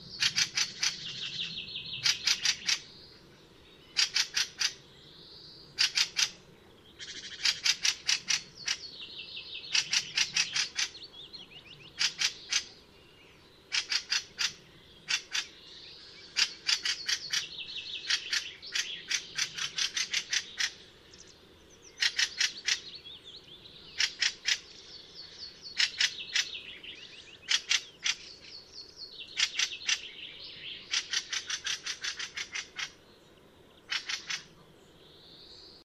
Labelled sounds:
Fieldfare (Turdus pilaris)
- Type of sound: alarm call